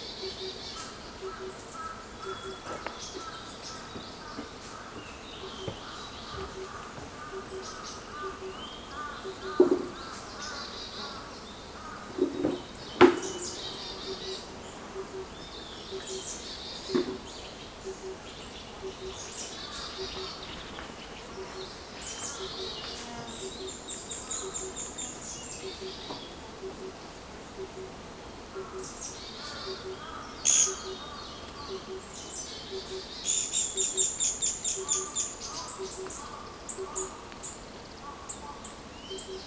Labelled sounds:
Japanese Pygmy Woodpecker (Yungipicus kizuki)
- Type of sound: song